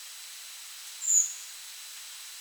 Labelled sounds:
Redwing (Turdus iliacus)
- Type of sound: nocturnal flight call
- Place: Hov, Uppsala, Uppsala län, Sweden
- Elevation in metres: 30
- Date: 2021-10-08 01:39